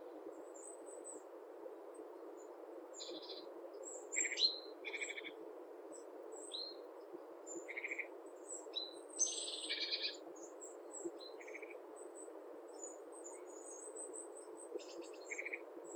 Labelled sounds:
Great Tit (Parus major)